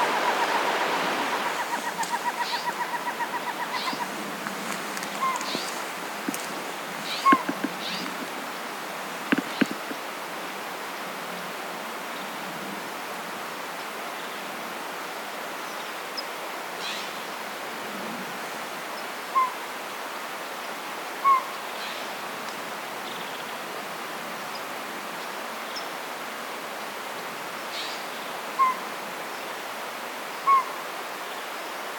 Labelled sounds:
Northern Pygmy Owl (Glaucidium californicum)